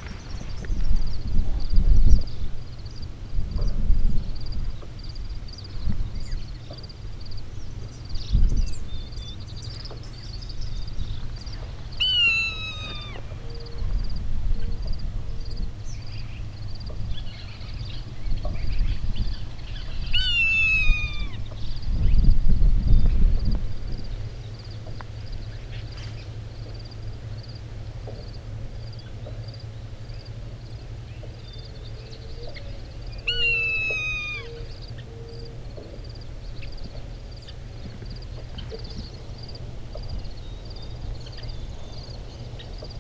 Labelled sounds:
Swainson's Hawk (Buteo swainsoni)
- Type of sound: call